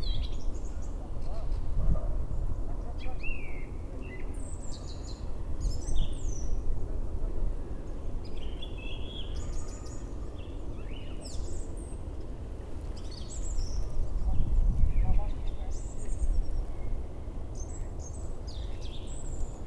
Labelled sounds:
Song Thrush (Turdus philomelos)
- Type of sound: song